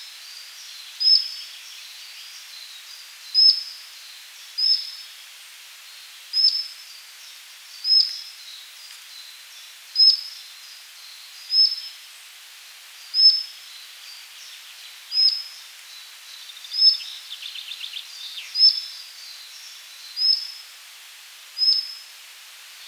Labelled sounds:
Collared Flycatcher (Ficedula albicollis)